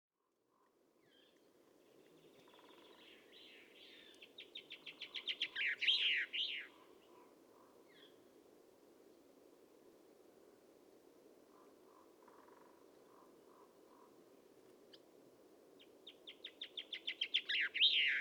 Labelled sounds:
Tenerife Blue Chaffinch (Fringilla teydea)
- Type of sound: call, song
- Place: Pinar Chio, Tenerife, Canarias, Spain
- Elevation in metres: 1500
- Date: 2016-12-27 08:23